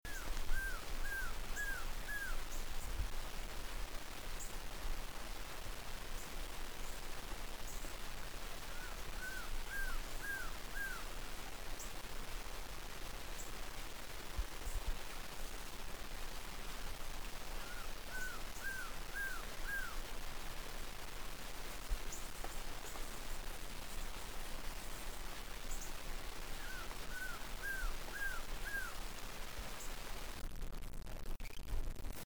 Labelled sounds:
Masked Trogon (Trogon personatus)
- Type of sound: song
- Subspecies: temperatus
- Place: Santa Barbara, Sucumbios, Ecuador
- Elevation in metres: 2600
- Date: 2003-05-07 7:30
- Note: After playback. Temperatus might be regarded as a seperate species (Highland Trogon)